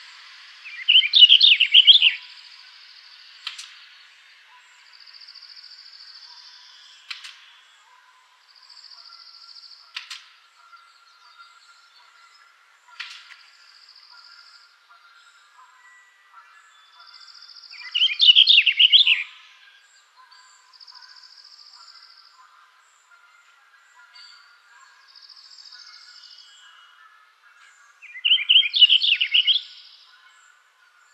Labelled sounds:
Purple Finch (Haemorhous purpureus)
- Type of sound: song